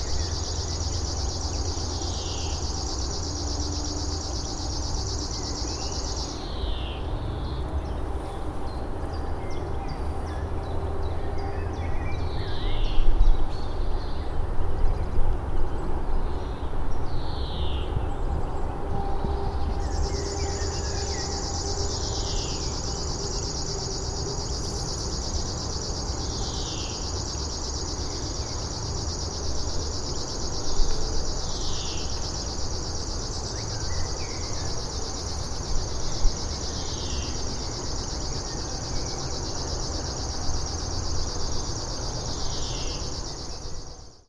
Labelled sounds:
River Warbler (Locustella fluviatilis)
- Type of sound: song